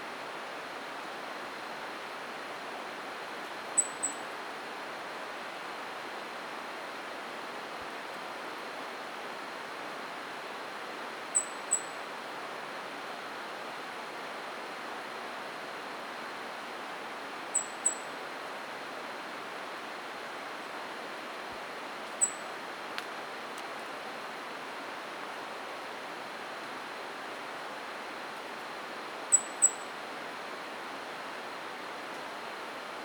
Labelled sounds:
Snowy-browed Flycatcher (Ficedula hyperythra)
- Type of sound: call